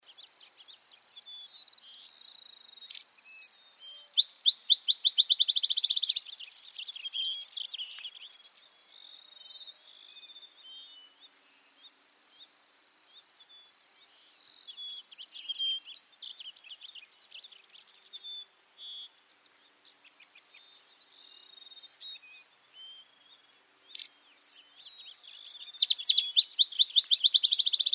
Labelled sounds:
Botteri's Sparrow (Peucaea botterii)
- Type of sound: song
- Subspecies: arizonae
- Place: Las Cienegas National Conservation Area, Arizona, United States
- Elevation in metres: 1400
- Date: 2011-08-19 07:23
- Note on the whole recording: 3rd of 3 cuts, divided, 2nd and 12th in total were flight songs